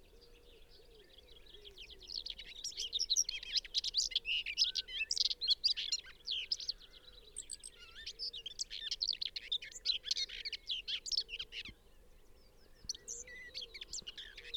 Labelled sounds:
Common Whitethroat (Curruca communis)